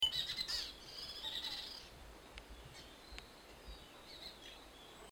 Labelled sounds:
Pipipi (Mohoua novaeseelandiae)
- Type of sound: call
- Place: Nelson Lakes National Park, Tasman District, Tasman, New Zealand
- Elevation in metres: 650
- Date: 2014-09-27 10:30
- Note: A bird calling from a branch before flying away. other birds can be heard calling in the background